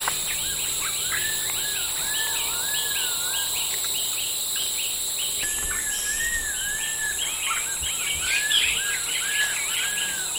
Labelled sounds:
Little Green Pigeon (Treron olax)
- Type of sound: song
- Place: Borneo Nature Lodge, Kota Kinabatangan, Sabah, Borneo, Malaysia
- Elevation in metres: 10
- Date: 2013-08-22 12:30